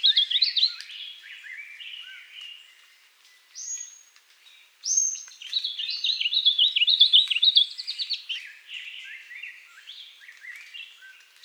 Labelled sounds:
Yellowish Flycatcher (Empidonax flavescens)
- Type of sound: call